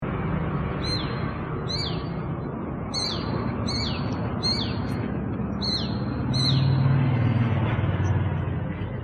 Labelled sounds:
Shikra (Accipiter badius)
- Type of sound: call
- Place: Metro Eco Park, Ravet, Pimpri-Chinchwad, Pune District, Maharashtra, India
- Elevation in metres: 600
- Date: 2023-03-12 07:12
- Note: The individual was seen and was calling in this totally urban area